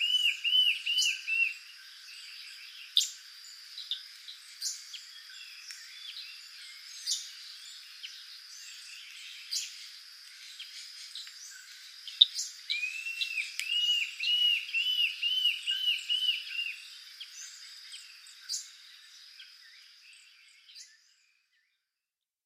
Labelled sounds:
Tufted Antshrike (Mackenziaena severa)
- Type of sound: song